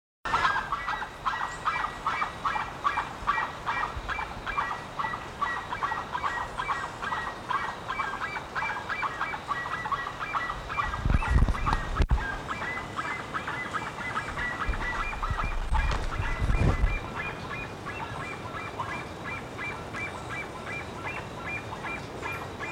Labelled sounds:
Cauca Guan (Penelope perspicax)
- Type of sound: alarm call
- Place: La Suiza (SFF Otun/Quimbaya), corregimiento La Florida, Pereira, Risaralda, Colombia
- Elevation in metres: 1700
- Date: 1999-03-19 06:15
- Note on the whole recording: Three birds